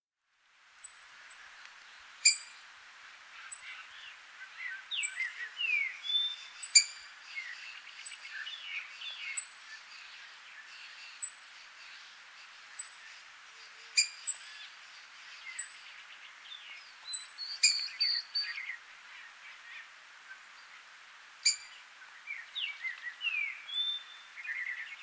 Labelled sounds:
Golden Grosbeak (Pheucticus chrysogaster)
- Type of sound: call
- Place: Balsas area, Amazonas, Peru
- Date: 2008-01-08 07:20
- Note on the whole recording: ID certainty 100%. (Archiv. tape 527 side A track 117 seq. B)